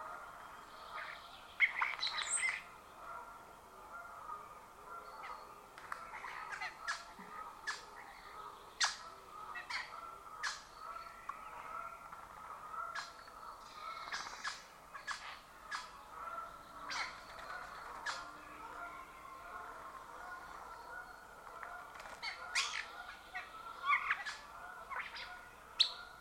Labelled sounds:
Common Starling (Sturnus vulgaris)
- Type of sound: song